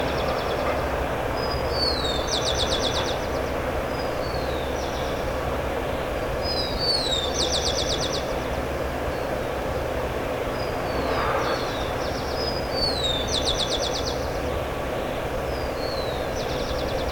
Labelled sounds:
Rufous-collared Sparrow (Zonotrichia capensis)
- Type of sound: song
- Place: Downtown San Jose (San Rafael), Costa Rica
- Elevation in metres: 900
- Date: 1990-08-12 05:15
- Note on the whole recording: Another individual in background